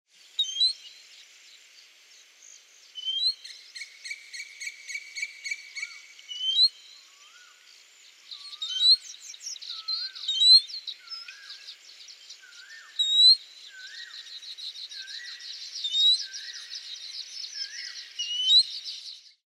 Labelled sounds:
Great Stone-curlew (Esacus recurvirostris)
- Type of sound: call
- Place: Ranganathittu Bird Sanctuary, Mysore, Mandya County, Karnataka, India
- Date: 2017-04-19 17:30